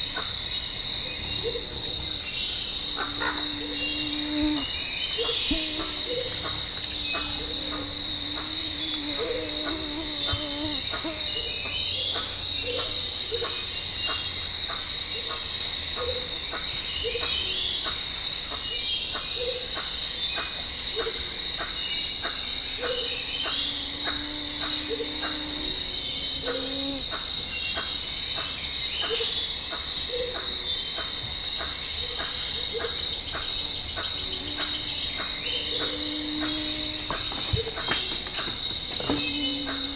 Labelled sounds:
White-throated Toucanet (Aulacorhynchus albivitta)
- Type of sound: song